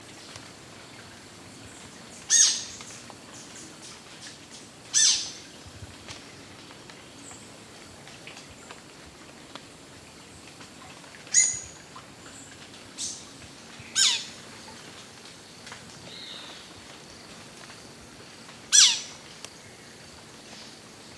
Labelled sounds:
Black-throated Grosbeak (Saltator fuliginosus)
- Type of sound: call
- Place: Ubatuba - Folha Seca road, Sao Paulo, Brazil
- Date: 2004-07-23 09:30
- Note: ID certainty 100%. (Archiv. tape 322 side A track 16 seq. A)